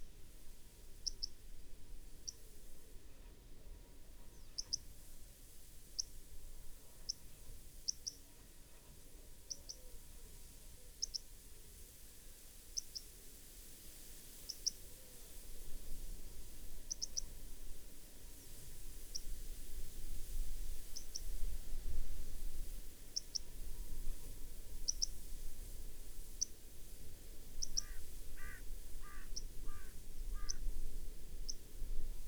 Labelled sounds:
Corn Bunting (Emberiza calandra)
- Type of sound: call